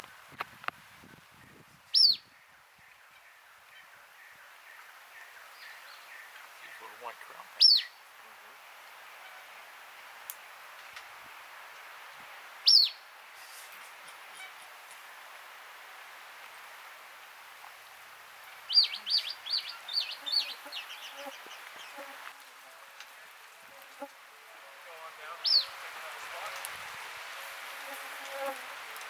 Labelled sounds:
Caribbean Elaenia (Elaenia martinica)
- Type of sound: call
- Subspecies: martinica
- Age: adult
- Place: Llanos, Llanos, Lajas, Puerto Rico
- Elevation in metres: 10
- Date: 2023-02-21 13:30
- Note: Calls from single individual near laguna cartegena